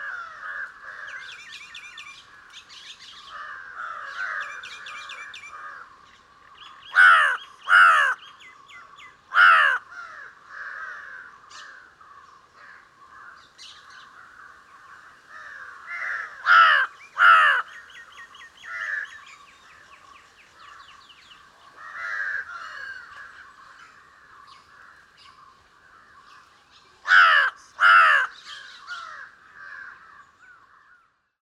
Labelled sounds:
Large-billed Crow (Corvus macrorhynchos)